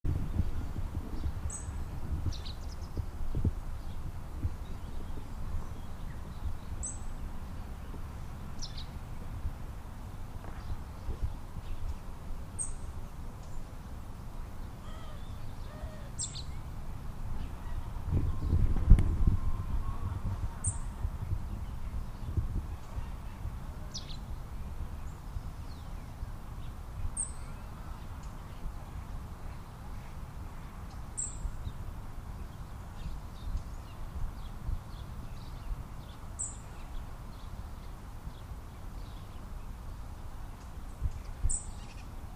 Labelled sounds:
European Robin (Erithacus rubecula)
- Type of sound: call
- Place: parque del alamillo, sevilla, andalucía, Spain
- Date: 2014-11-10